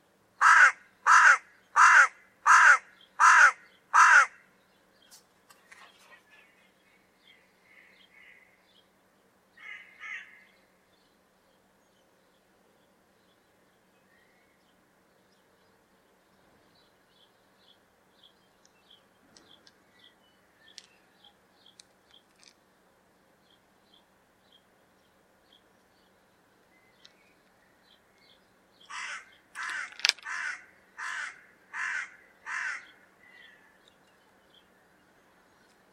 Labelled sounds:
Hooded Crow (Corvus cornix)
- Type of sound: call, flight call
- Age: adult
- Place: Berlin-Kreuzberg, Germany
- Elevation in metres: 40
- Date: 2022-06-22 08:00
- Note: Calls of two Hooded crows. Urban enviroment with basswood, maple and plane trees and various bushes nearby. Clear sky, ca. 20° C, light wind from sw. Recorded with a small hidden recorder close to the birds at a feeding place. NR and HPF applied